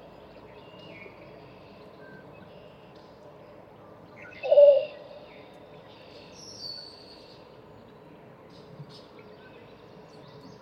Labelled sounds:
Least Bittern (Ixobrychus exilis)
- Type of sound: call